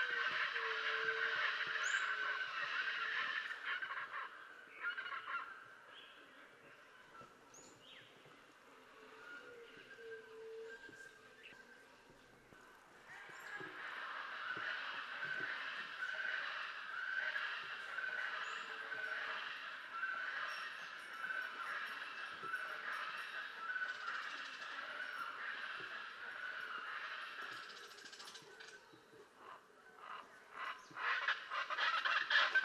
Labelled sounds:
Rufous-bellied Chachalaca (Ortalis wagleri)